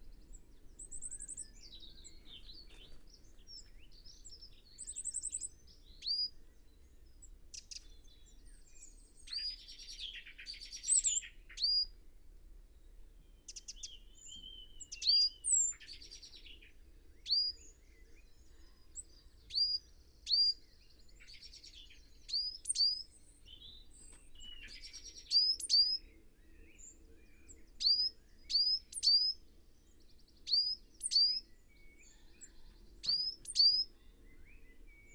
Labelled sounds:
Coal Tit (Periparus ater)
- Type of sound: call